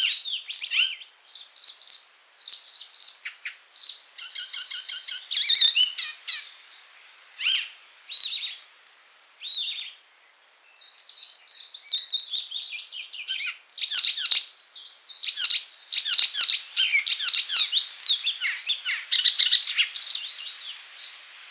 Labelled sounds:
Icterine Warbler (Hippolais icterina)